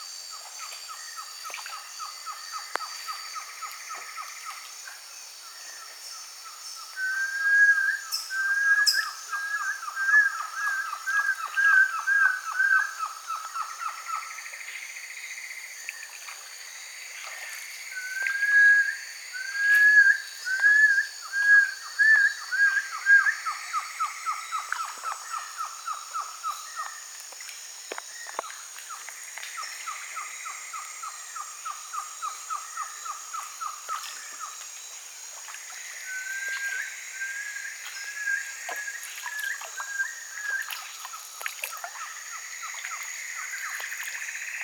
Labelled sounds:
Green-backed Trogon (Trogon viridis)
- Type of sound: call
- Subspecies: viridis
- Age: adult
- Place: Pañacocha (near El Retiro), Shushufindi, Sucumbíos, Ecuador
- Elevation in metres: 220
- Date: 2023-06-28 08:00
- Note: Vocalizations from single individual from top of canopy in flooded forest. Recording made from canoe